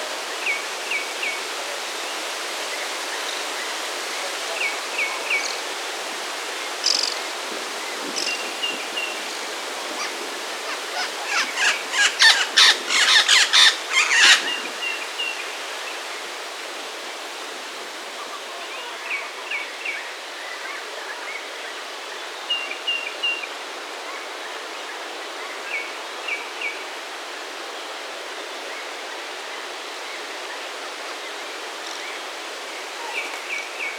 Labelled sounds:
Cuban Amazon (Amazona leucocephala)
- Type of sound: song
- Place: Finca La Belen, Camaguey, Cuba
- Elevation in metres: 120
- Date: 2011-02-14 09:54